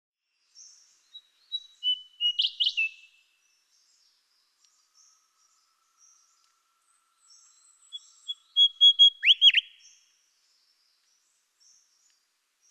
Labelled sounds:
Grey-bellied Tesia (Tesia cyaniventer)
- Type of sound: song
- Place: Eagle Nest, Bompu camp area, Arrunachal Pradesh, India
- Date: 2018-03-31 17:00